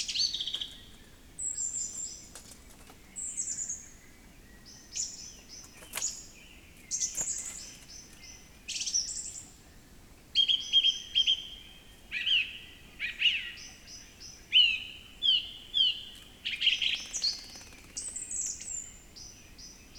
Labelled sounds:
Song Thrush (Turdus philomelos)
- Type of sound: song